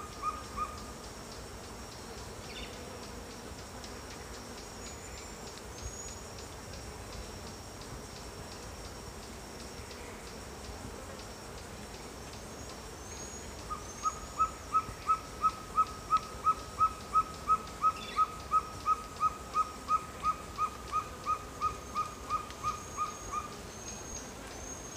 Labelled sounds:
Ferruginous Pygmy Owl (Glaucidium brasilianum)
- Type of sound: call